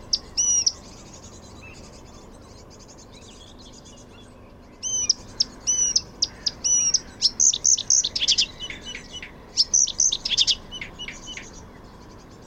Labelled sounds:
Blyth's Reed Warbler (Acrocephalus dumetorum)
- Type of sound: song